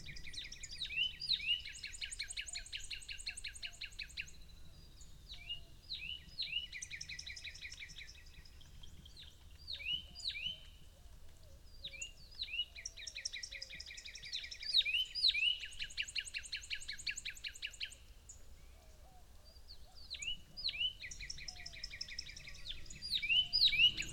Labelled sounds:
Northern Cardinal (Cardinalis cardinalis)
- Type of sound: song